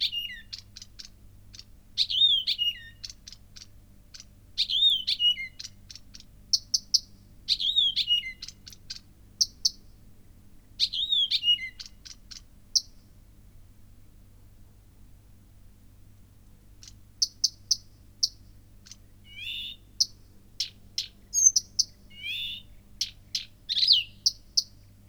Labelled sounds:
Blyth's Reed Warbler (Acrocephalus dumetorum)